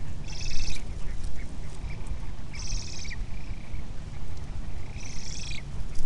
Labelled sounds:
Eurasian Spoonbill (Platalea leucorodia)
- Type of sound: begging call, call
- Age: juvenile
- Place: Innengrodenpütte Friedrichsgroden (close to Neuharlingersiel; WTM), Niedersachsen, Germany
- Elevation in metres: 0
- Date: 2020-07-29 00:00
- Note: bettelnde Jungvögel